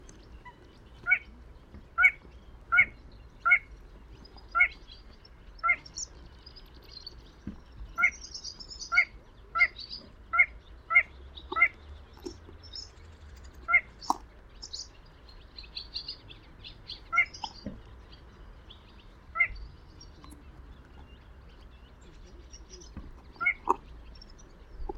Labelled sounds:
Little Crake (Zapornia parva)
- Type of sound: song
- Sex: male
- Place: Sorgenfridammen, Norway
- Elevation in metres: 0
- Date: 2021-06-01 22:35